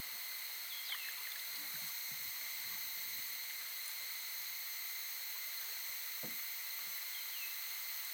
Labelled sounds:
South Melanesian Cuckooshrike (Coracina caledonica)
- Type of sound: call
- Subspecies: seiuncta
- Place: Cook's Bay lower southern river, Vanuatu
- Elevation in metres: 21
- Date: 2020-12-07 11:33